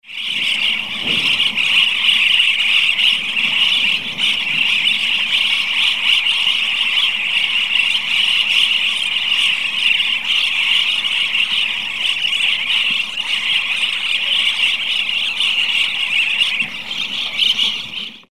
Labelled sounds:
Austral Parakeet (Enicognathus ferrugineus)
- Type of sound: call
- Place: PN Lago Puelo, Chubut, Argentina
- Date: 1999-02-04